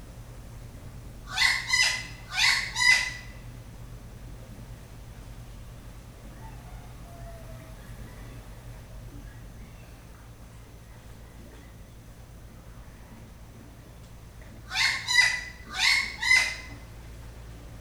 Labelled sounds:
Cuban Crow (Corvus nasicus)
- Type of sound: call